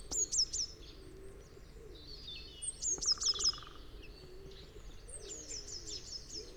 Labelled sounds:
Eurasian Blue Tit (Cyanistes caeruleus)
- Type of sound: call
- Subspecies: obscurus
- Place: Ryedale District (near West Lutton), North Yorkshire, England, United Kingdom
- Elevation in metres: 110
- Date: 2021-03-21 07:51